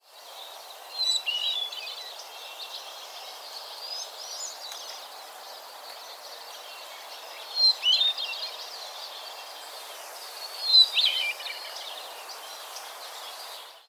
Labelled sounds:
Hermit Thrush (Catharus guttatus)
- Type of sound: subsong
- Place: Putah Creek Riparian Area, Davis, Yolo Cty, California, United States
- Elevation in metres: 20
- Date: 2020-04-04 08:00
- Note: warm-up song on wintering grounds